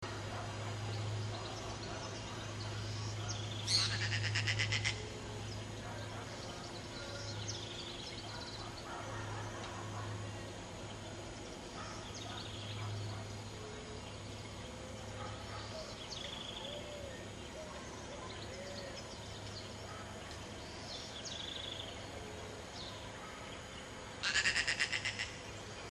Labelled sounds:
Snail Kite (Rostrhamus sociabilis)
- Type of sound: alarm call
- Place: Minas, Uruguay
- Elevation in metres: 00
- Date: 2006-10-24 10:05